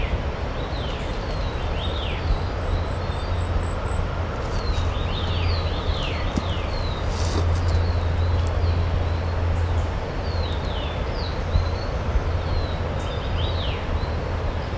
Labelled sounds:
Asian Stubtail (Urosphena squameiceps)
- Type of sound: song
- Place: 159A Between Guanhua and Shihjou, Zhuqi Township, Chiayi County, Taiwan Province, Taiwan
- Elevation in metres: 950
- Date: 2018-03-05 17:45
- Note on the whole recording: Tascam DR100 MKIII + Rode NTG3 This file is the combination of two recording in the same place. I heard the typical call of Asian Stubtail in XC406646 and try to play the typical song then get these recordings